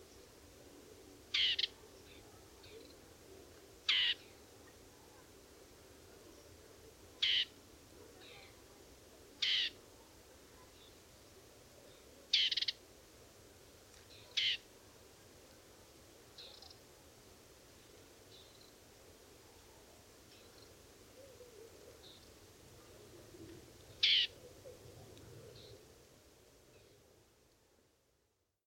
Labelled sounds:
Dartford Warbler (Curruca undata)
- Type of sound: call